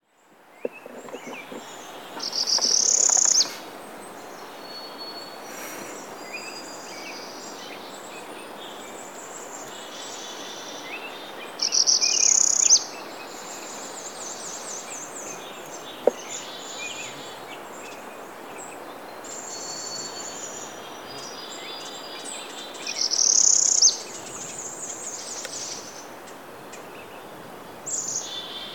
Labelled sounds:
Northern Parula (Setophaga americana)
- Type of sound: song
- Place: Afton Road, North Marsh, Canada
- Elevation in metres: 10
- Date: 2021-05-16 07:24